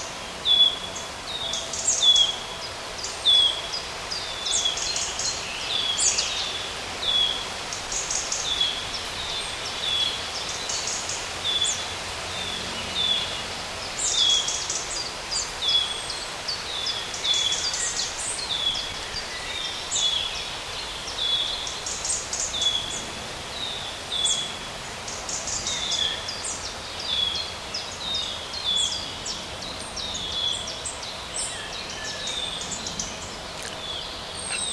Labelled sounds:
Wood Warbler (Phylloscopus sibilatrix)
- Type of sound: call